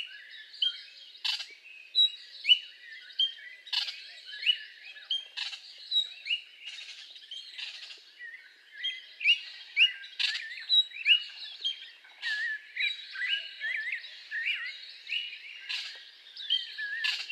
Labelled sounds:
Streak-backed Oriole (Icterus pustulatus)
- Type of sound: dawn song